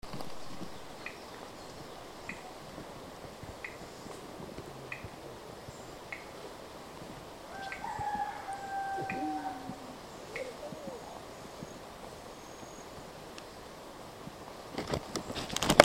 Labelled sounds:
Orange Fruit Dove (Ptilinopus victor)
- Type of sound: call
- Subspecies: victor
- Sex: male
- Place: Bobby's Farm, Nabogiono, Waiyevo, Taveuni, Fiji
- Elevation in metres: 30
- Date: 2013-09-17 15:30
- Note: The usual clicking song of the male, sat in mid-height and standing out like a sunburst against the dark green, though many yellow leaves actually help to camouflage it!